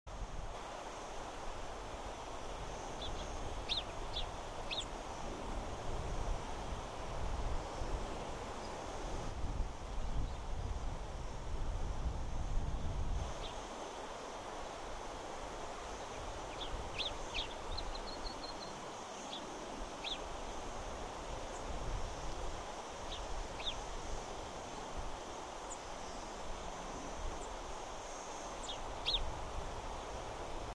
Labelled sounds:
House Sparrow (Passer domesticus)
- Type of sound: call
- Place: refugio de la serpiente, estepa, Sevilla, Andalucía, Spain
- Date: 2015-07-17
- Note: En un punto de agua por la mañana. Se puede oír gran número de cigarras Cicada Barbara cantando, y muchas abejas Apis Mellifera recogiendo agua. En este refugio se ha restaurado una casa antigua de pueblo, se han plantado árboles y se han instalado comederos, bebederos y una estación de anillamiento. Se están realizando gran cantidad de actividades en el lugar